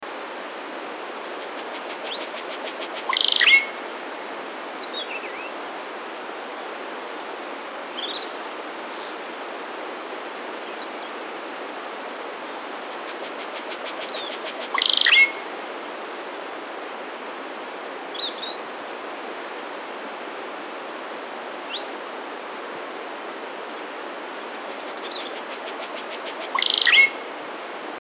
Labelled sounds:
Dusky-green Oropendola (Psarocolius atrovirens)
- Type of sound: song
- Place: Above San Antonio, Satipo, Junín, Peru
- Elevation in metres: 1500
- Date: 2013-10-04 07:53
- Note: Hehehe...feathershaking &all! Highpass 250Hz, volume up